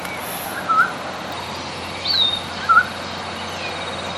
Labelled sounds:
Short-tailed Nighthawk (Lurocalis semitorquatus)
- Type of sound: alarm call, song
- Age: adult
- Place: Setor Samambaia, mata seca, perto da UFG-Agronomia, Goiânia-Goiás, Brazil
- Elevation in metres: 750
- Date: 2020-11-27 5:14